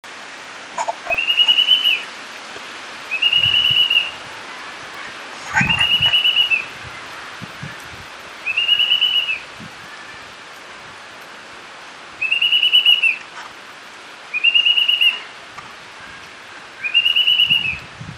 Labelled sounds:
Sibilant Sirystes (Sirystes sibilator)
- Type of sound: song
- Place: Sede campestre da ADUFG, Hidrolândia, Goiás, Brazil
- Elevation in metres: 750
- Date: 2017-07-13 11:10